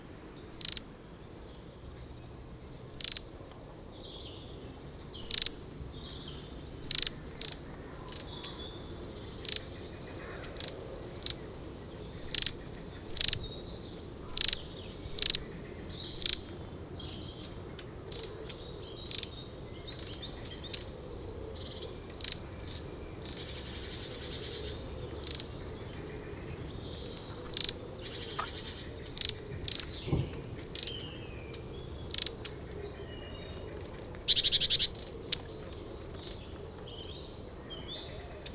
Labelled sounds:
Long-tailed Tit (Aegithalos caudatus)
- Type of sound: call
- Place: Ryedale District (near West Lutton), North Yorkshire, England, United Kingdom
- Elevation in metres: 100
- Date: 2013-06-15 15:05